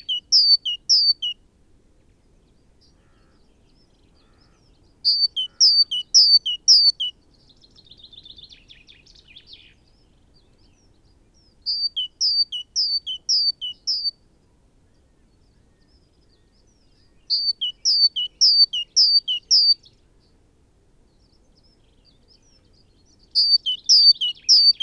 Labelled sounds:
Great Tit (Parus major)
- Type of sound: song